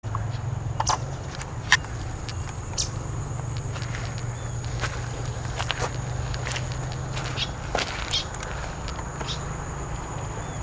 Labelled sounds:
Pin-tailed Snipe (Gallinago stenura)
- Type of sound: flight call
- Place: Natural Heritage Area Trang, Diên Khánh, Khánh Hòa, Vietnam
- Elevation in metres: 10
- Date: 2016-01-09 08:00